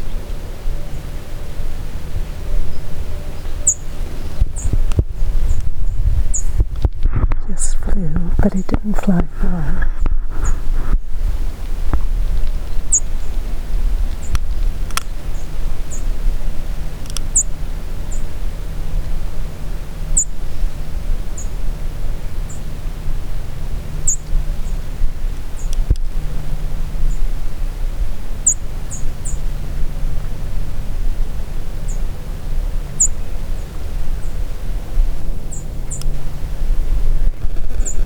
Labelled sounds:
American Tree Sparrow (Spizelloides arborea)
- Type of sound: call